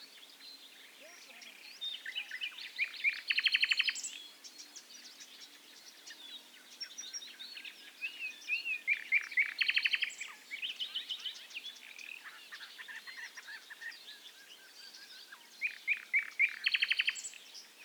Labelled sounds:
Common Nightingale (Luscinia megarhynchos)
- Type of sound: song